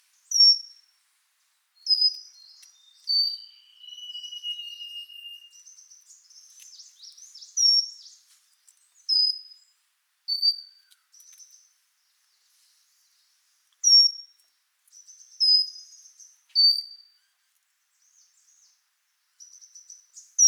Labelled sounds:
Pygmy Cupwing (Pnoepyga pusilla)
- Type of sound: song
- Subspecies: pusilla
- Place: Doi Inthanon National Park, Summit, Thailand
- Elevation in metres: 2500
- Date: 2022-04-11 10:00